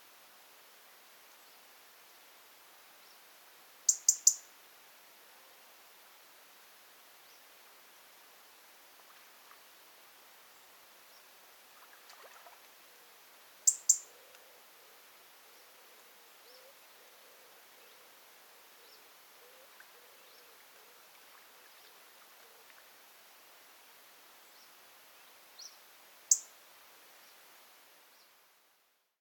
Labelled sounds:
European Robin (Erithacus rubecula)
- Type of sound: call